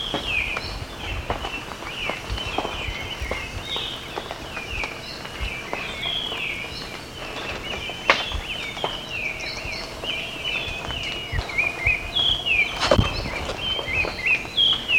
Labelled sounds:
Great Thrush (Turdus fuscater)